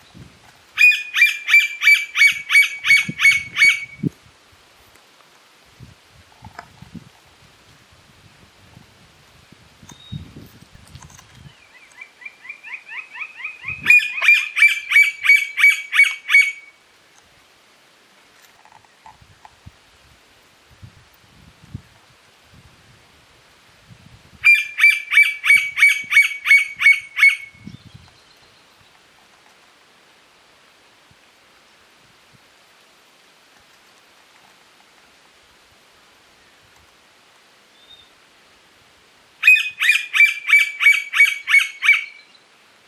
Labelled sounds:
Ochre-backed Woodpecker (Celeus ochraceus)
- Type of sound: song
- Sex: male
- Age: adult
- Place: Goiânia, Goiás, Fazenda Lageado, Brazil
- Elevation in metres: 900
- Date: 2021-07-05 8:43